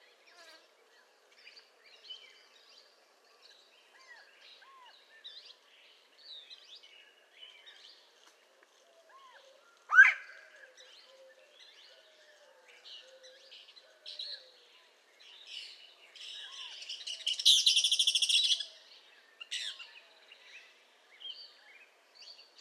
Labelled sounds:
Elegant Quail (Callipepla douglasii)